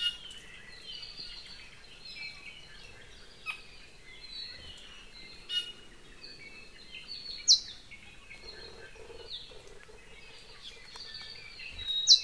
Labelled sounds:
Hawaii Creeper (Loxops mana)
- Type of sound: call